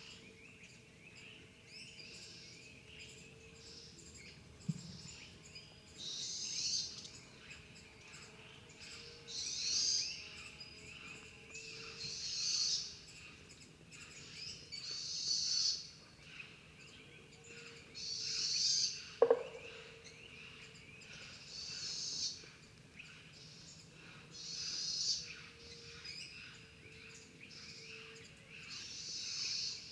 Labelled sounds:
Pale-billed Woodpecker (Campephilus guatemalensis)
- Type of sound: drumming